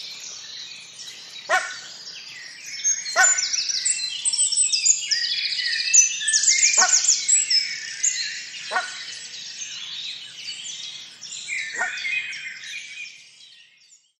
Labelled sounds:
Barnacle Goose (Branta leucopsis)
- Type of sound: call